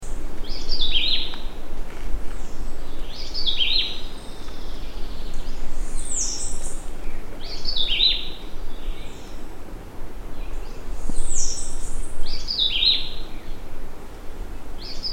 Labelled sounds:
Puerto Rican Vireo (Vireo latimeri)
- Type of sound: song
- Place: Cambalache State Forest, Puerto Rico
- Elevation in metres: 30
- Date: 2014-03-03 10:16
- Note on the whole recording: Typical song, but a different phrase from XC173376. Signal amplified several dB, and improves during the cut. Habitat is tropical moist forest